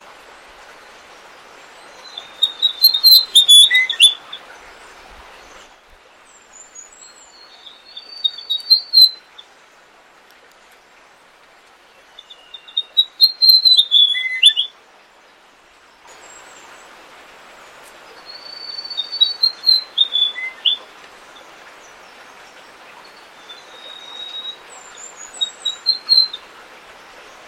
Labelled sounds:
Rufous-tailed Fantail (Rhipidura phoenicura)
- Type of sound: song
- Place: Gunung Gede National Park, Java, Indonesia
- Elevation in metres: 1800
- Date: 2014-09-30 07:00